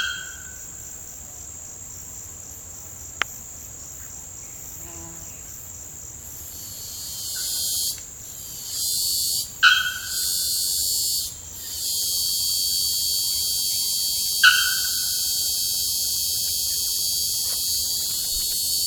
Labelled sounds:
Bare-throated Bellbird (Procnias nudicollis)
- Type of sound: call